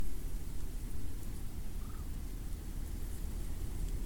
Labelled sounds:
Common Moorhen (Gallinula chloropus)
- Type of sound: call, flight call, nocturnal flight call
- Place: Filey, North Yorkshire, England, United Kingdom
- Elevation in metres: 40
- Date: 2020-09-06 01:20